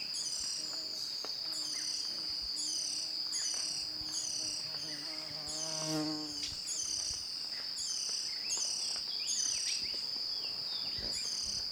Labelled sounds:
Violet-bellied Hummingbird (Chlorestes julie)